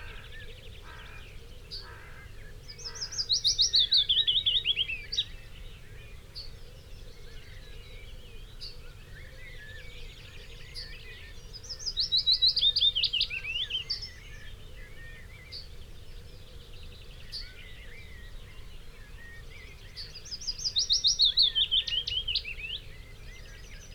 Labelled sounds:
Willow Warbler (Phylloscopus trochilus)
- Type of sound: song